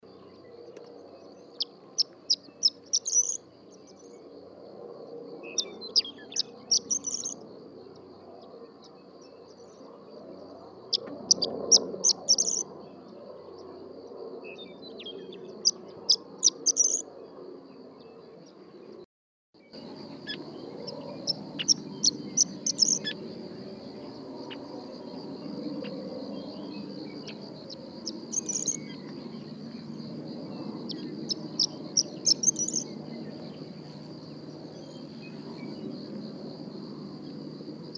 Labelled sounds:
Horned Lark (Eremophila alpestris)
- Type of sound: song
- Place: Deer Creek Hills Preserve, Sacramento County, California, United States
- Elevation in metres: 110
- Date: 2019-04-23 09:31